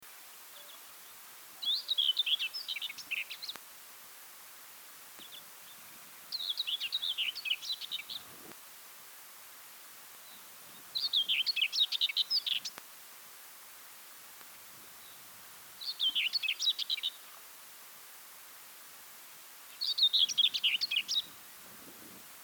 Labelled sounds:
Common Whitethroat (Curruca communis)
- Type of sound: song
- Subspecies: rubicola
- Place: Khustain Nuruu National Park, Argalant, Töv, Mongolia
- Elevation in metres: 1600
- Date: 2017-06-05 04:28